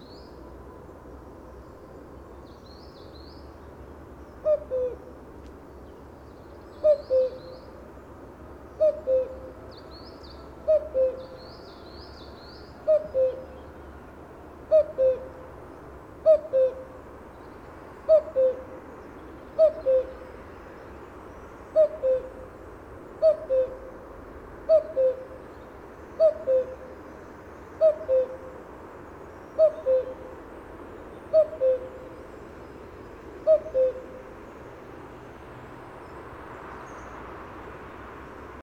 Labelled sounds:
Common Cuckoo (Cuculus canorus)
- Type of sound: song